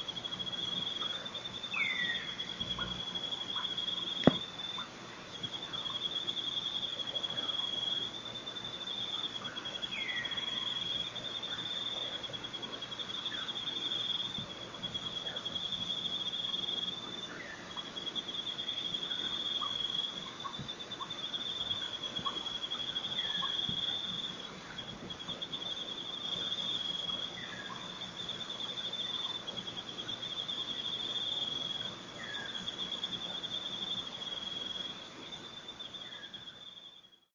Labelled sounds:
Pauraque (Nyctidromus albicollis)
- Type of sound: calls? song?